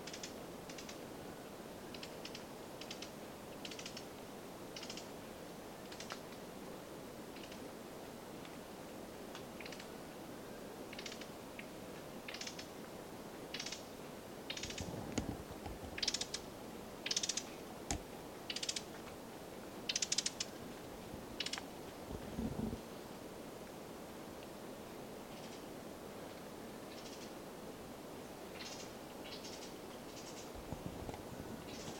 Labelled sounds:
Grey-breasted Wood Wren (Henicorhina leucophrys)
- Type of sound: call